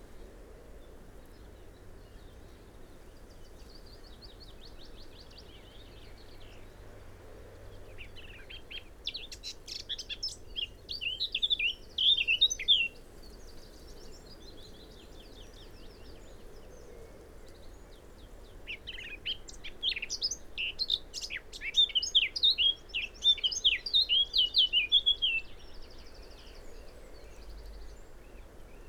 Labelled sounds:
Eurasian Blackcap (Sylvia atricapilla)
- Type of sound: song